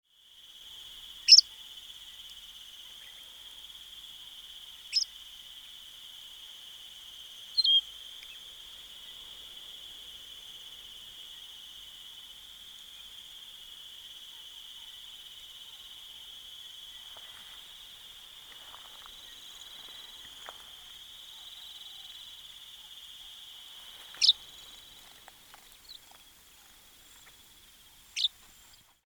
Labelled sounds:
Cape Wagtail (Motacilla capensis)
- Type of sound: call
- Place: Chimfunshi (floodplain), Lufwanyama, Copperbelt Province, Zambia
- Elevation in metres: 1300
- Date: 2022-07-05